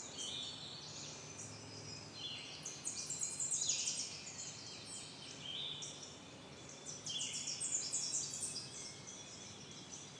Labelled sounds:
Tennessee Warbler (Leiothlypis peregrina)
- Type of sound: song